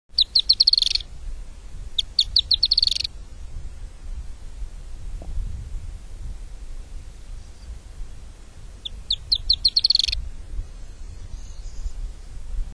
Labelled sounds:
Firewood-gatherer (Anumbius annumbi)
- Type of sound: song
- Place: Termas del Arapey, Salto, Uruguay
- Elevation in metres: 40
- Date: 2015-09-05 10:30